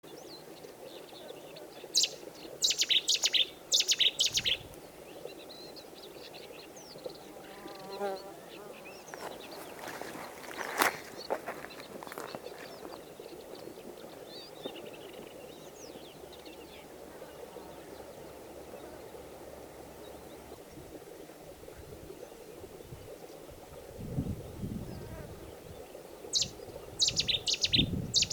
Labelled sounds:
Cetti's Warbler (Cettia cetti)
- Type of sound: song
- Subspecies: albiventris
- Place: Ayteke Bi District, Aktobe, Kazakhstan
- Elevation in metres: 240
- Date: 2014-05-17 14:00